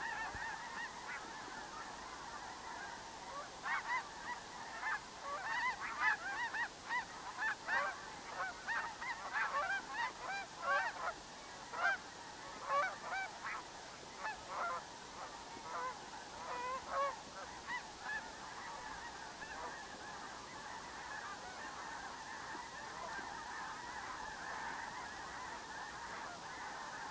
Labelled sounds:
Snow Goose (Anser caerulescens)
- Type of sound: call